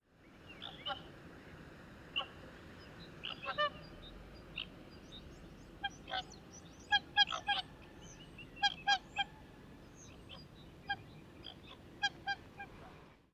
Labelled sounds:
Whooper Swan (Cygnus cygnus)
- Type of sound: flight call
- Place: Haaslava, Kastre Rural Municipality, Tartu maakond, Estonia
- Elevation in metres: 30
- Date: 2021-04-03 06:30
- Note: Bird in flight, ID visually confimed. HPF NR